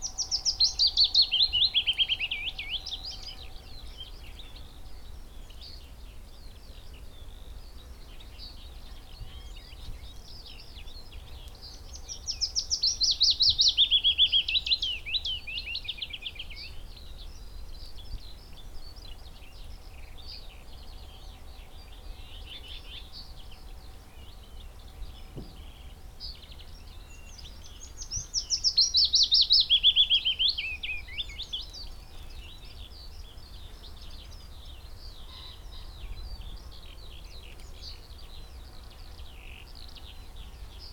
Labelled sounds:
Willow Warbler (Phylloscopus trochilus)
- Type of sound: song